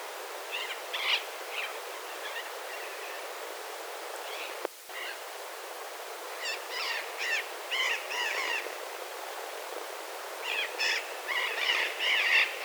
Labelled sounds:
Blue-winged Macaw (Primolius maracana)
- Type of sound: flight call